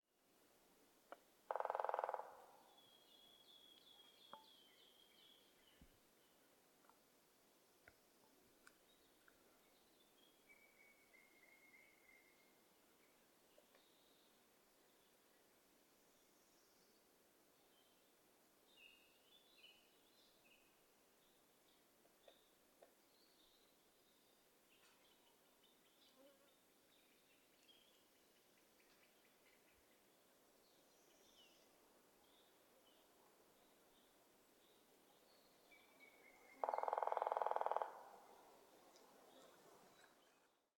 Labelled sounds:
Grey-headed Woodpecker (Picus canus)
- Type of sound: drumming
- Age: adult
- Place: Poleski NP, Gmina Urszulin, Włodawa County, Lublin Voivodeship, Poland
- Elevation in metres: 170
- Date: 2024-04-17 14:30
- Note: 2 drums on the poplar trunk in the real time: 0:02, 0:36